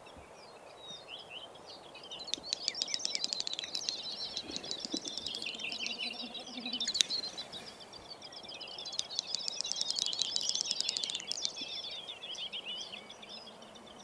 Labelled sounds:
Great Snipe (Gallinago media)
- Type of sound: lekking display mail